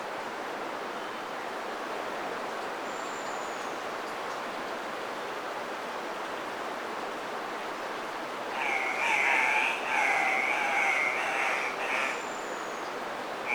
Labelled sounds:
Andean Cock-of-the-rock (Rupicola peruvianus)
- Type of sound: song